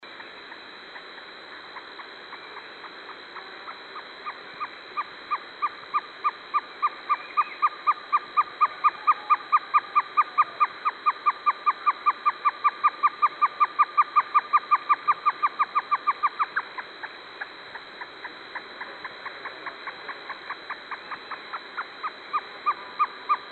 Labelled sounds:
Great Antshrike (Taraba major)
- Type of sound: song
- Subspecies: semifasciatus
- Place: São Gabriel da Cachoeira, Amazonas, Brazil
- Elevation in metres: 70
- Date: 2004-08-08 11:45